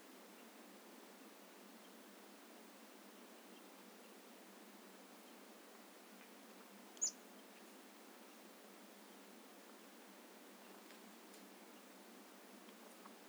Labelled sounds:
White-browed Spinetail (Hellmayrea gularis)